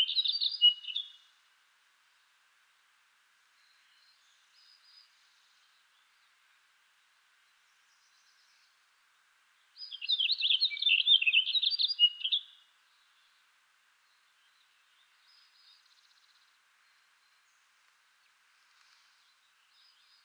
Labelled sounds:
Cassin's Finch (Haemorhous cassinii)
- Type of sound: song